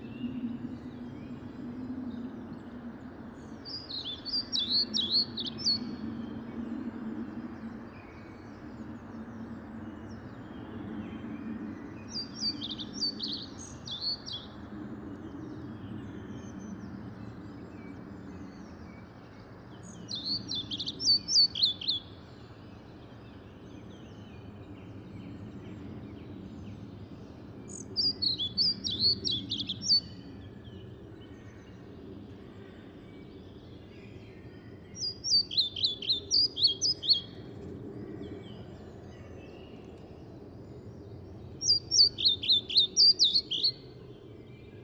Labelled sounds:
European Pied Flycatcher (Ficedula hypoleuca)
- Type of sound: song, traffic noise, aircraft noise
- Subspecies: hypoleuca
- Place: Forest of Dean District (near Parkend), Gloucestershire, England, United Kingdom
- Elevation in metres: 110
- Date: 2024-04-20 10:16